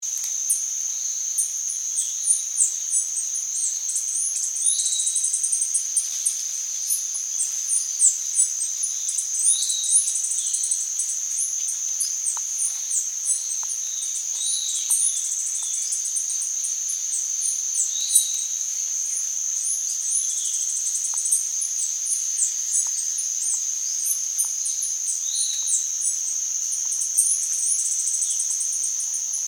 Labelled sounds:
Golden-winged Sparrow (Arremon schlegeli)
- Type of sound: song
- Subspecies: schlegeli
- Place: RNA El Dorado, Sierra de Santa Marta, Magdalena, Colombia
- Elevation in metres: 750
- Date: 2007-02-10 14:54